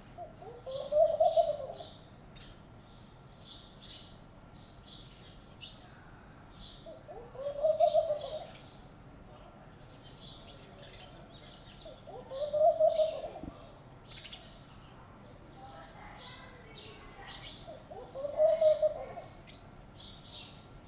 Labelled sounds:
Laughing Dove (Spilopelia senegalensis)
- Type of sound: call